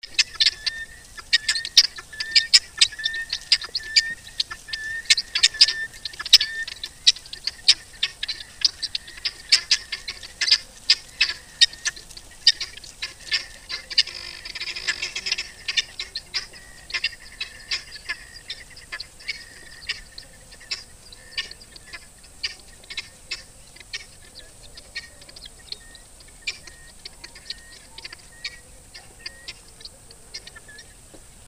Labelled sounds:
Helmeted Guineafowl (Numida meleagris)
- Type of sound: call
- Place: South Luangwa National Park Home, Zambia
- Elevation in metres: 510
- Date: 2006-10-25 18:00